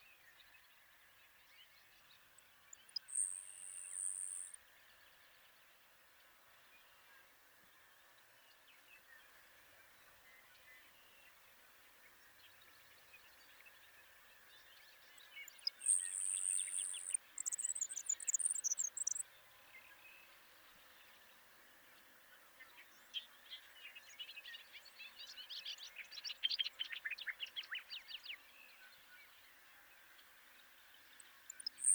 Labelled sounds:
Grasshopper Sparrow (Ammodramus savannarum)
- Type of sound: song